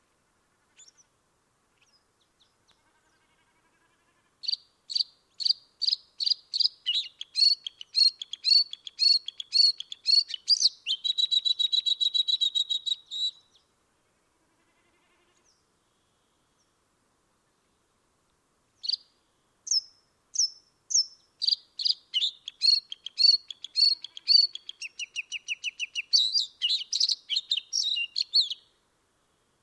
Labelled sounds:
Bluethroat (Luscinia svecica)
- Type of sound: song